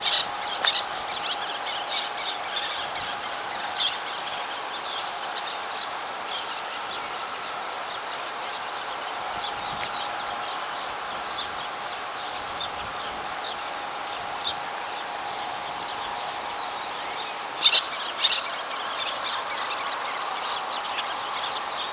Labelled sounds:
Little Tern (Sternula albifrons)
- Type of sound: flight call
- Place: Cabanas de Tavira (near Cabanas), Tavira, Faro, Portugal
- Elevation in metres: 0
- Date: 2019-05-04 11:30